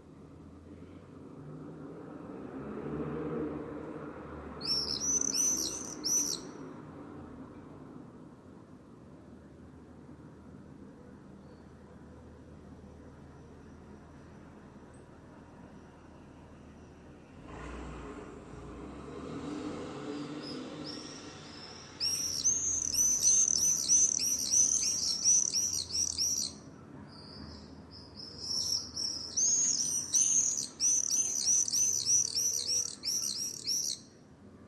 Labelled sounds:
Common Swift (Apus apus)
- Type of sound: duet